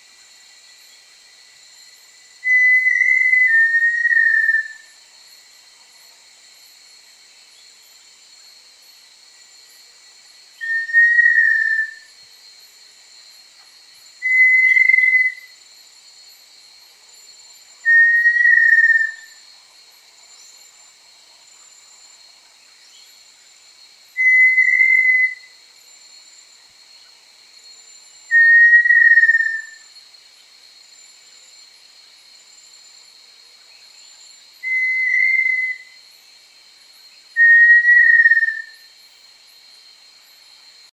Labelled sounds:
Little Tinamou (Crypturellus soui)
- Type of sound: song